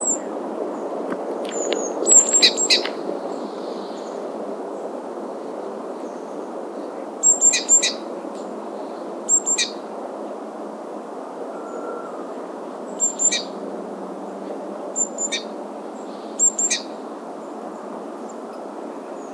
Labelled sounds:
Great Tit (Parus major)
- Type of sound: call
- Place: Augsburg - Siebentischwald - at a path, Germany
- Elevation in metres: 490
- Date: 2013-01-02 09:00